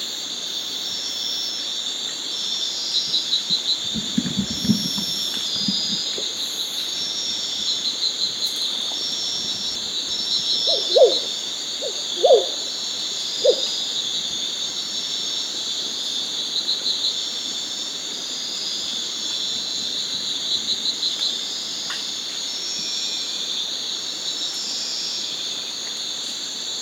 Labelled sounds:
Mottled Owl (Strix virgata)
- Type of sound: song